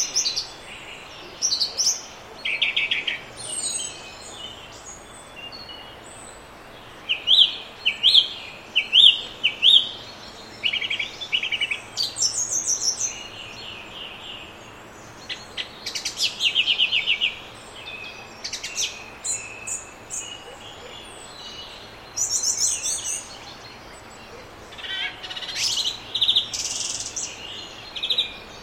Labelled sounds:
Song Thrush (Turdus philomelos)
- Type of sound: song